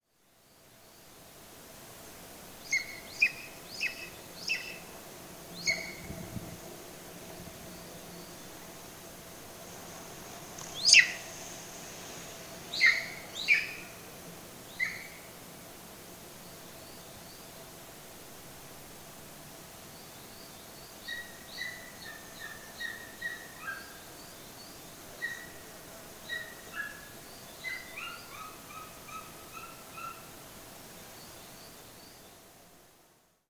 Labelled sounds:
Golden Eagle (Aquila chrysaetos)
- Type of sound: alarm call, call
- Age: adult
- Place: Arrondissement d'Ajaccio (near Évisa), Corse-du-Sud, Corsica, France
- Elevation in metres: 1400
- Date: 2022-05-20 15:30
- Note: Recorded with an SM micro, gain +18dB. A Bearded Vulture is pursuing a Golden Eagle who lands on a tree and "bark" when the Vulture flies over him